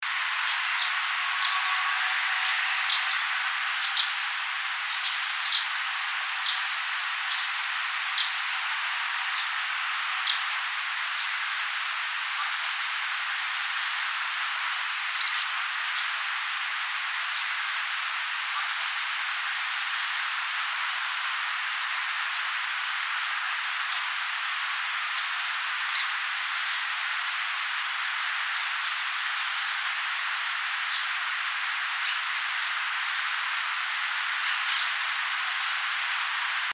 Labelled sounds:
Eurasian Crag Martin (Ptyonoprogne rupestris)
- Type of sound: call, flight call
- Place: Jiuzhaigou National Park entrance, Sichuan, China
- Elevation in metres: 2000
- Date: 2013-06-06 07:04